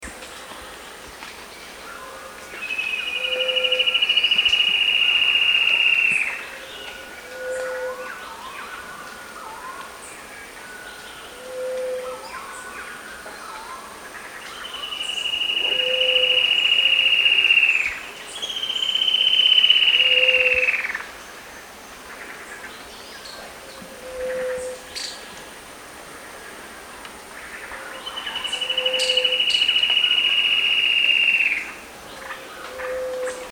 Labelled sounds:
White-browed Antbird (Myrmoborus leucophrys)
- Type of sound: song
- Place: Amajari, State of Roraima, Brazil
- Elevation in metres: 130
- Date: 2019-01-27 07:30